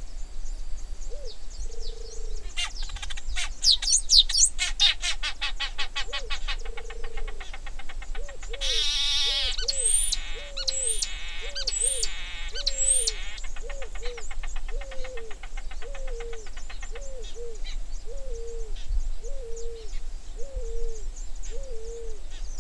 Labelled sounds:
Cinnamon Weaver (Ploceus badius)